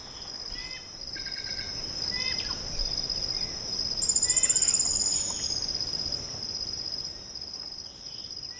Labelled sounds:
White-barred Piculet (Picumnus cirratus)
- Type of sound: song
- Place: Pilcomayo, Formosa, Argentina
- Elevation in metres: 80
- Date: 2018-04-19 08:30